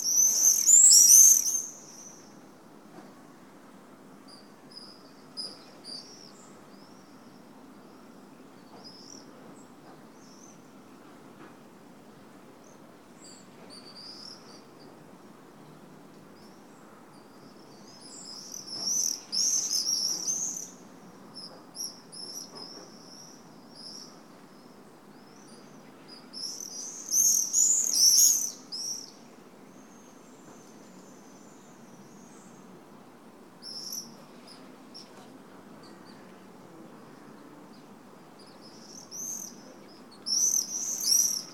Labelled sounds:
Common Swift (Apus apus)
- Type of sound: call